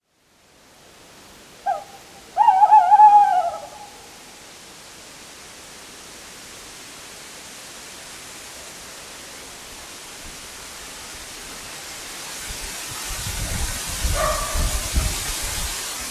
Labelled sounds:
Tawny Owl (Strix aluco)
- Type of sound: call, song
- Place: Postolin, Gmina Milicz, milicki, Lower Silesian Voivodeship, Poland
- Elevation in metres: 140
- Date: 2013-10-01 21:00